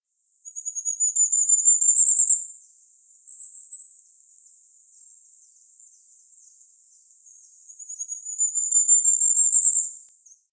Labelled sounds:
Common Firecrest (Regulus ignicapilla)
- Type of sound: song
- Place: Riesewohld, Dithmarschen, Schleswig-Holstein, Germany
- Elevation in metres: 40
- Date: 2008-04-27
- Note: in mixed needle forest